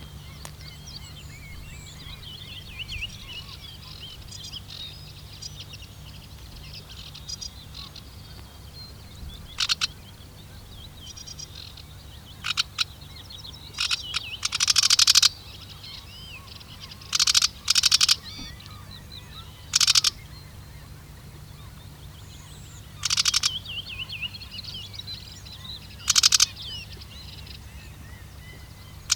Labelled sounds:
Sedge Warbler (Acrocephalus schoenobaenus)